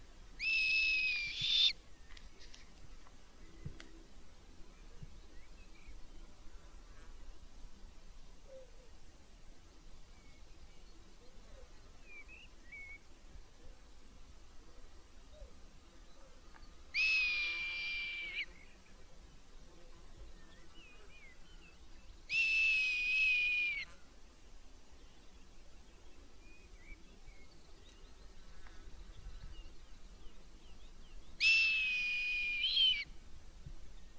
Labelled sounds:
Red Kite (Milvus milvus)
- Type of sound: call